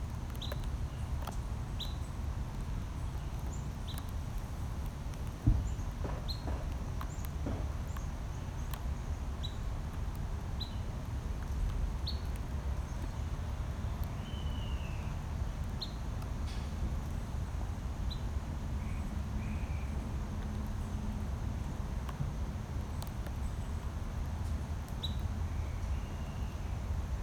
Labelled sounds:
Hammond's Flycatcher (Empidonax hammondii)
- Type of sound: call